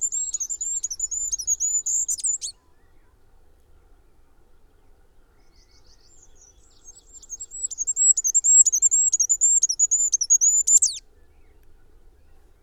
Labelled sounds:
Goldcrest (Regulus regulus)
- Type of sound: song